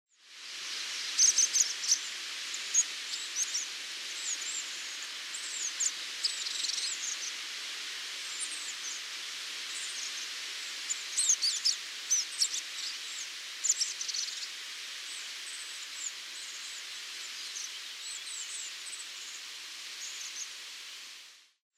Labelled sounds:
Grey Crested Tit (Lophophanes dichrous)